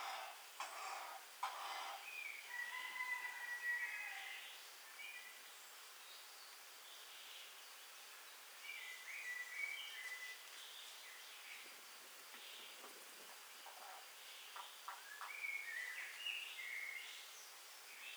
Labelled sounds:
Grey Heron (Ardea cinerea)